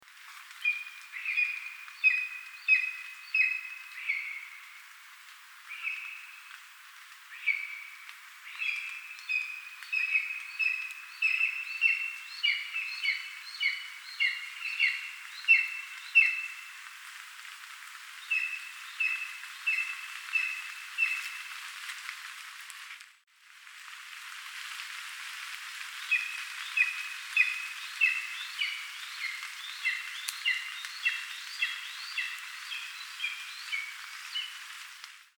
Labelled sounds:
Lesser Spotted Eagle (Clanga pomarina)
- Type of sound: begging call, call, flight call
- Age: nestling
- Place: Gmina Iłowo-Osada (near Narzym), Działdowo County, Warmińsko-mazurskie, Poland
- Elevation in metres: 160
- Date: 2013-07-27 09:30
- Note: The young bird on the nest; in 0:04, 0:05.6 and 0:07s adult call approaching with food. In an old mixed forest. Big noise: rain and wind